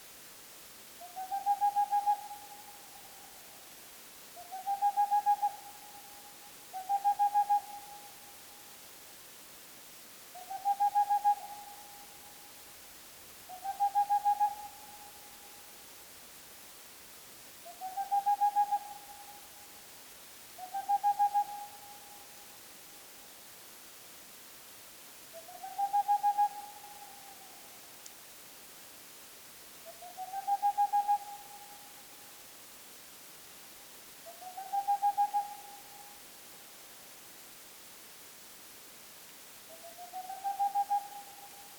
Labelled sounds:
Boreal Owl (Aegolius funereus)
- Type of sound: song